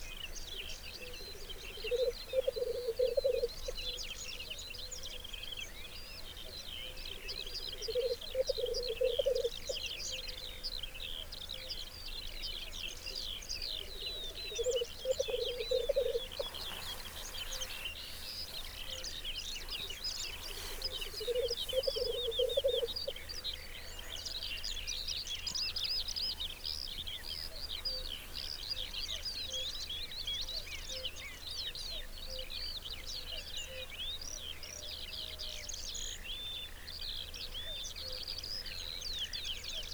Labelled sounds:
Black Grouse (Lyrurus tetrix)
- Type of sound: song